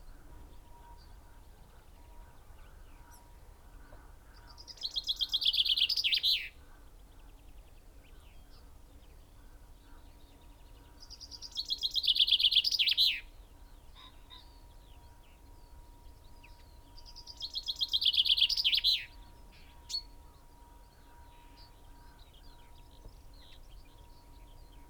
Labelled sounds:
Common Chaffinch (Fringilla coelebs)